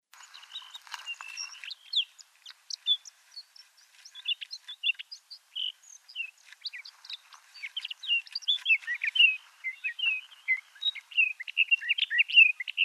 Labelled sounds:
Sage Thrasher (Oreoscoptes montanus)
- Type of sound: song
- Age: adult
- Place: Jakey Valley, White Pine County, Nevada, United States
- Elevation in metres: 1900
- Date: 2018-06-10 05:45
- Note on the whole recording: flight segments ended just after the start, 0:34, 0:57, and 1:57, but most of the rich song is coming from perches on the sagebrush; frequent wind problems; interval shortened by about a minute at 3:10, 5:53, and 7:40; individual no 2 recorded on this date, second recording of it (first XC575469)